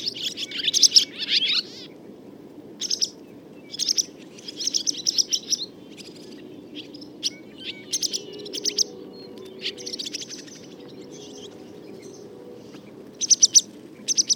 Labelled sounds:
Barn Swallow (Hirundo rustica)
- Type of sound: song